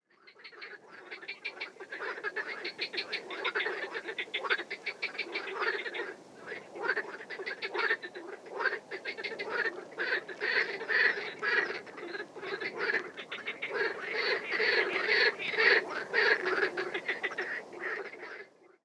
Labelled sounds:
Balkan frog (Pelophylax kurtmuelleri)
- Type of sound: advertisement call
- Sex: male
- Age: adult
- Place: Daviaud - Lim023 - Fauquerie, France
- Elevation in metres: 0
- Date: 2023-04-20 17:14